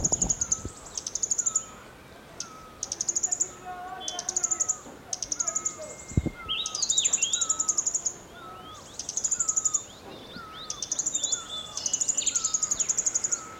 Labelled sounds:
Fire-breasted Flowerpecker (Dicaeum ignipectus)
- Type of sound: song
- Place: Sarahan, Shimla, Himachal Pradesh, India
- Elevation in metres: 2300
- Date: 2017-05-27 11:40
- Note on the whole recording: An individual was heard and later seen sitting on the top of the Deodar tree and singing